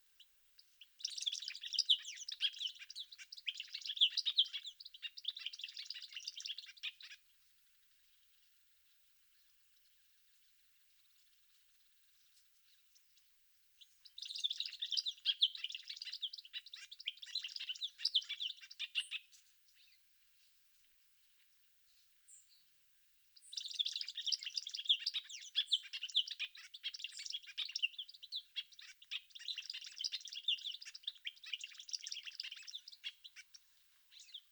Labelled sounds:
Elegant Euphonia (Chlorophonia elegantissima)
- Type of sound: song